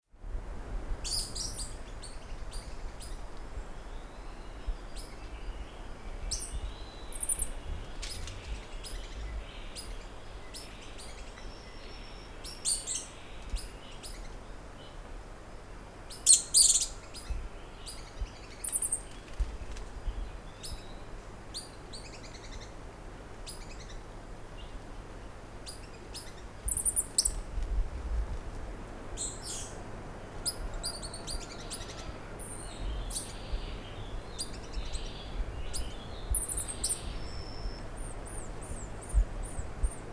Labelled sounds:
Slaty-capped Flycatcher (Leptopogon superciliaris)
- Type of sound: song
- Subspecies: superciliaris
- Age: adult, juvenile
- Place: Vía a las Cascadas, Mindo, Pichincha, Ecuador
- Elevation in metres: 1300
- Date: 2018-06-10 08:38
- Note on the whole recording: At least three individuals of a family group vocalizing; adults were feeding fledglings. Habitat: older secondary forest